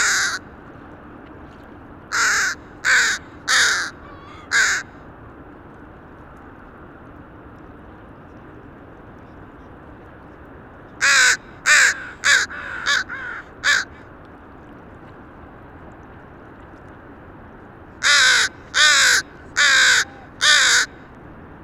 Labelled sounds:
American Crow (Corvus brachyrhynchos)
- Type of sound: call